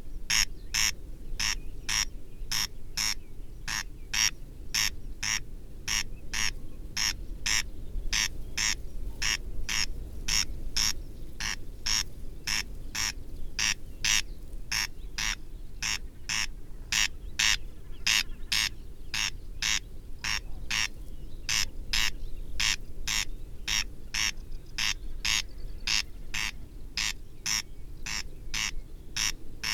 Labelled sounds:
Corn Crake (Crex crex)
- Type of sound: song